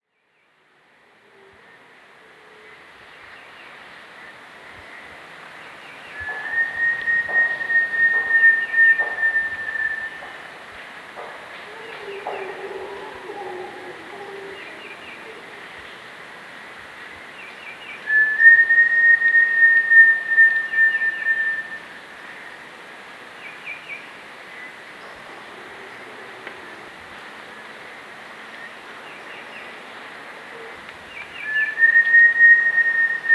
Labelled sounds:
Streak-chested Antpitta (Hylopezus perspicillatus)
- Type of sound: song
- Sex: male
- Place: Pipeline-road, Gamboa, Panama
- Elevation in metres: 50
- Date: 2023-12-18 09:11